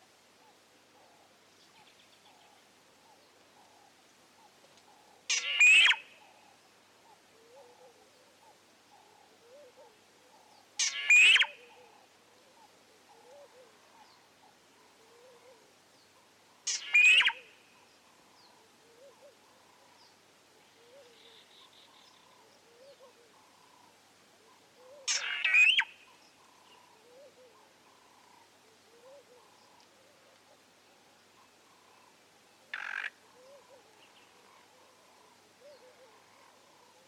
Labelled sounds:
Crimson-breasted Shrike (Laniarius atrococcineus)